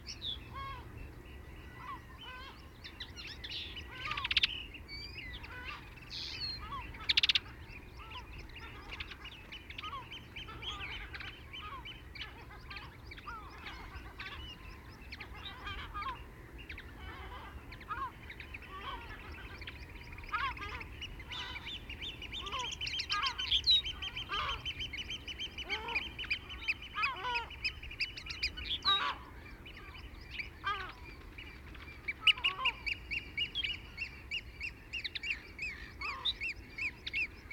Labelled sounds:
Common Linnet (Linaria cannabina)